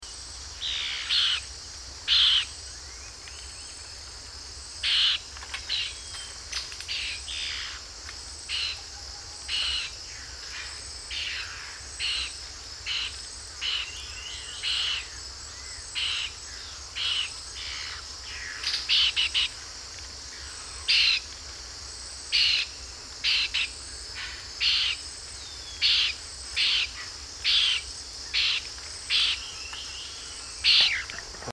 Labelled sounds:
White-plumed Antbird (Pithys albifrons)
- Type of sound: call
- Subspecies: peruvianus
- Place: Yasuní Research Station, Parque Nacional Yasuní, Orellana, Ecuador
- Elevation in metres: 250
- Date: 2010-08-23 09:00
- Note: begging? calls from a juvenile bird